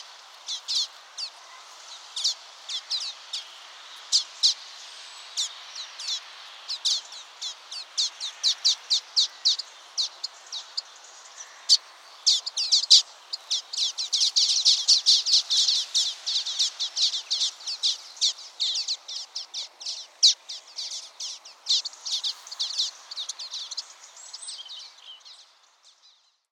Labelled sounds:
Common Waxbill (Estrilda astrild)
- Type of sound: call